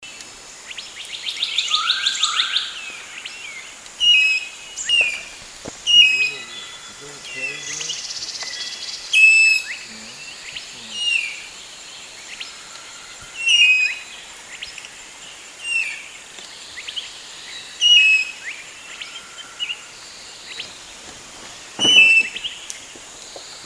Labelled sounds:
Silver-breasted Broadbill (Serilophus lunatus)
- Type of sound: subsong
- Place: Huai Mae Phriang (near Huai Mae Priang), Kaeng Krachan District, Phetchaburi, Thailand
- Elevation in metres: 480
- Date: 2024-03-04 09:00